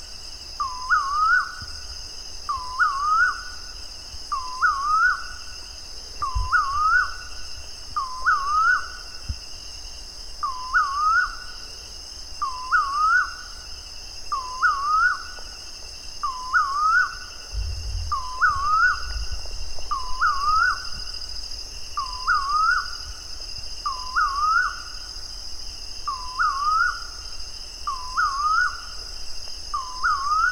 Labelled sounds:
Silky-tailed Nightjar (Antrostomus sericocaudatus)
- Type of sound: song